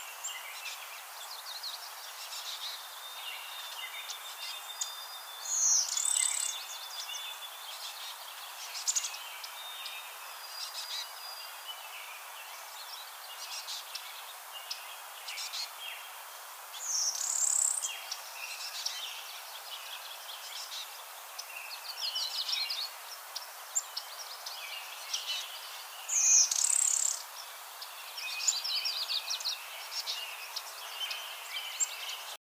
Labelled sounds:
Blue-winged Warbler (Vermivora cyanoptera)
- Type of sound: song